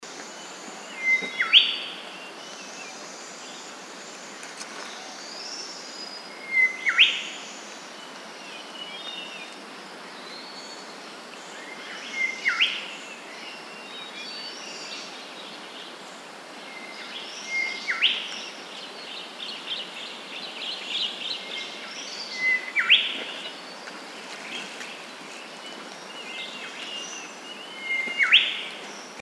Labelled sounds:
Sulphur-vented Whistler (Pachycephala sulfuriventer)
- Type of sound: song
- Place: Sulawesi, Lore Lindu, Danau Tambing, Indonesia
- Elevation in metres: 1700
- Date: 2014-08-12 09:06